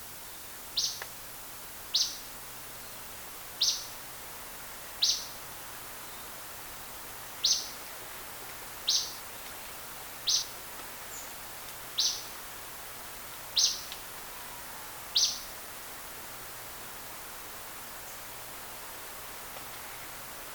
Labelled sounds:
Acadian Flycatcher (Empidonax virescens)
- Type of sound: call
- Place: Bremen-Cuchillas, Vereda Cruces, Filandia, Quindío, Colombia
- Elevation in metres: 1890
- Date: 2008-02-07 17:10